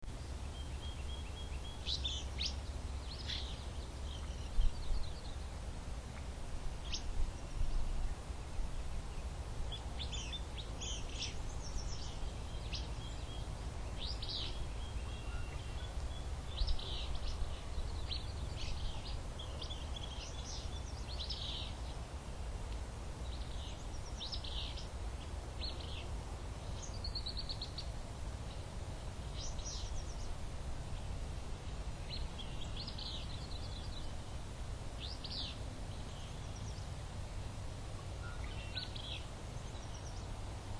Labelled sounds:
Willow Flycatcher (Empidonax traillii)
- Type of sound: call, song
- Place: Horse Lake, Cariboo, British Columbia, Canada
- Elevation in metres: 1300
- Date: 2010-06-17 08:06
- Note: Recorded on breeding territory in riparian willows